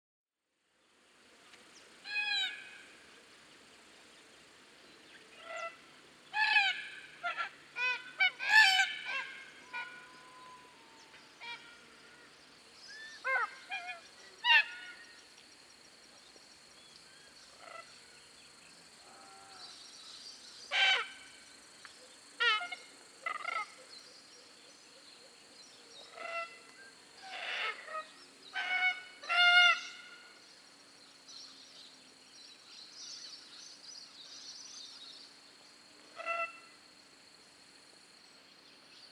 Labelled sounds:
Red-tailed Black Cockatoo (Calyptorhynchus banksii)
- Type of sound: call
- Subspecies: banksii
- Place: Wetherby Rd, Mareeba Shire, Queensland, Australia
- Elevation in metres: 400
- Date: 2020-01-15 17:30